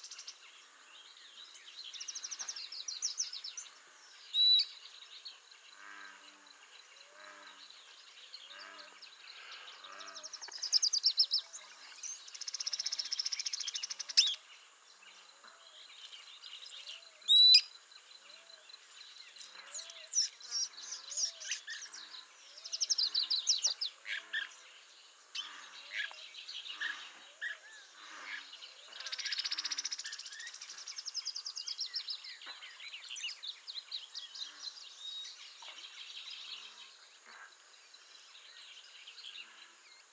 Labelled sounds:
Northern Beardless Tyrannulet (Camptostoma imberbe)